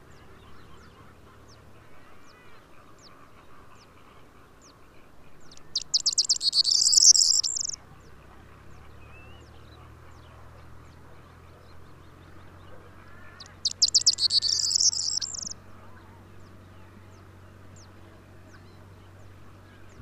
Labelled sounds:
Corn Bunting (Emberiza calandra)
- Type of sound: song